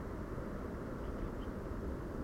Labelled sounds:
Ring Ouzel (Turdus torquatus)
- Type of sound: nocturnal flight call
- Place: Saint-Junien, Haute-Vienne, Nouvelle-Aquitaine, France
- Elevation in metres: 220
- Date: 2021-10-14 05:36